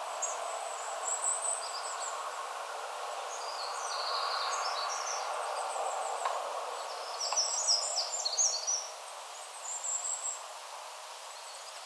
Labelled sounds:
Goldcrest (Regulus regulus)